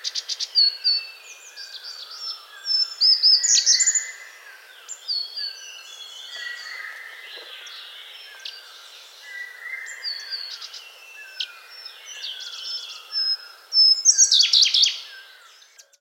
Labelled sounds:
Indian Blue Robin (Larvivora brunnea)